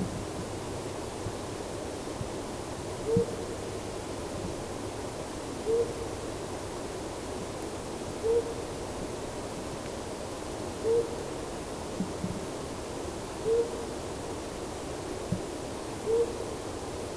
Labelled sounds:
Flammulated Owl (Psiloscops flammeolus)
- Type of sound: call